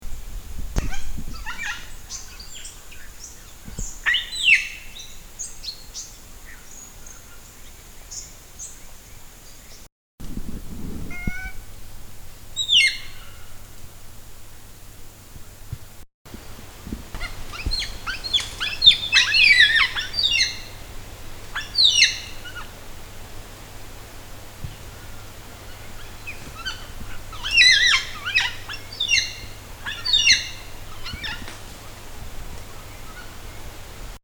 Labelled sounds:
Baudin's Black Cockatoo (Zanda baudinii)
- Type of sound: call
- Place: Crowea, Shire of Manjimup, Western Australia, Australia
- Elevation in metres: 170
- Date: 2017-04-16 02:00
- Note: A group of c. 5 birds quietly feeding then flying off. Some editing to remove gaps in calling. Inland Thornbill in background